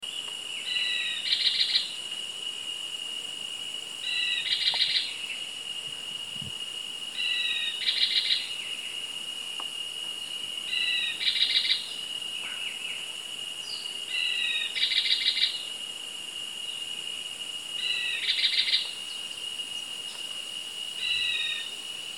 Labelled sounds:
Spot-crowned Euphonia (Euphonia imitans)
- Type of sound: song
- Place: La Gamba, Puntarenas, Costa Rica
- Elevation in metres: 80
- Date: 2019-02-11